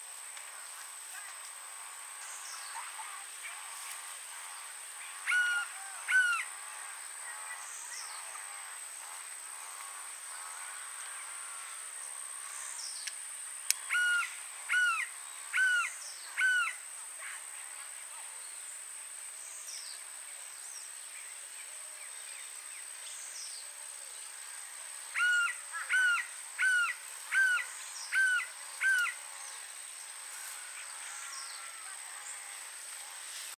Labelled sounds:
Black-crested Antshrike (Sakesphorus canadensis)
- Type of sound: call